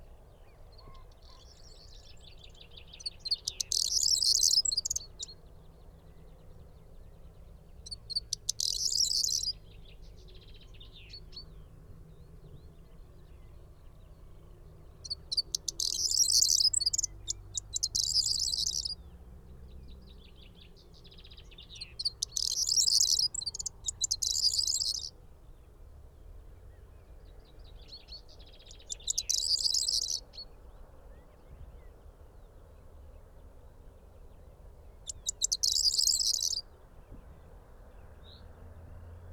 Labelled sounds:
Corn Bunting (Emberiza calandra)
- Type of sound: song